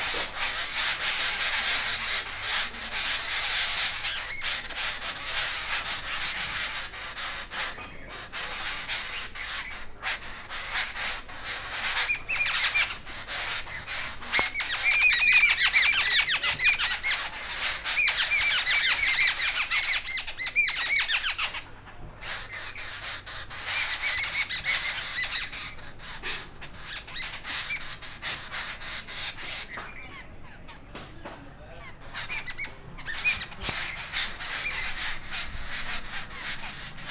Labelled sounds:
Jungle Babbler (Argya striata)
- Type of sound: call